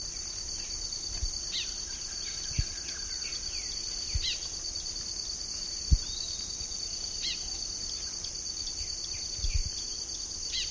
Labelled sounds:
Crimson-backed Tanager (Ramphocelus dimidiatus)
- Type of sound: call
- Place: Suaita, Santander, Colombia
- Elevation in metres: 1400
- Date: 2003-04-08 15:18
- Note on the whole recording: grupo de solo hembras